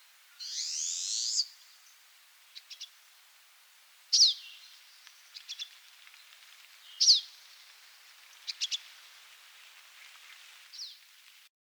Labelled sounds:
Pine Siskin (Spinus pinus)